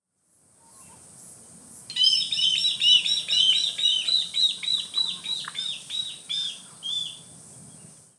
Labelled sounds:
Comb-crested Jacana (Irediparra gallinacea)
- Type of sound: call
- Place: Cattana Wetlands, Queensland, Australia
- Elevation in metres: 10
- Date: 2017-01-22 08:00